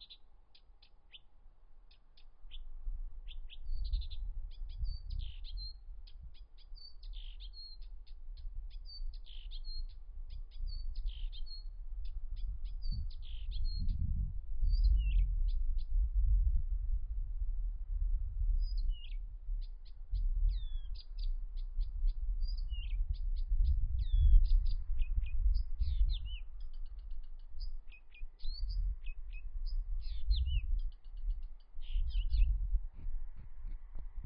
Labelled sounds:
Blyth's Reed Warbler (Acrocephalus dumetorum)
- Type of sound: song